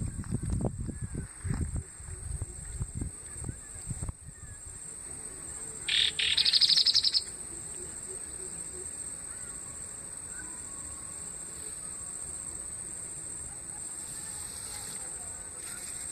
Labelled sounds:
Chestnut-capped Babbler (Timalia pileata)
- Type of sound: call